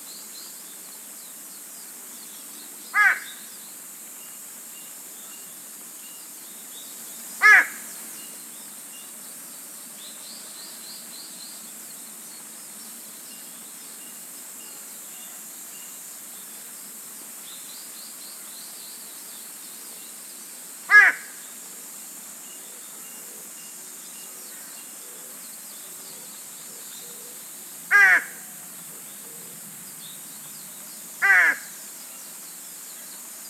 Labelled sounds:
Large-billed Crow (Corvus macrorhynchos)
- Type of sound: call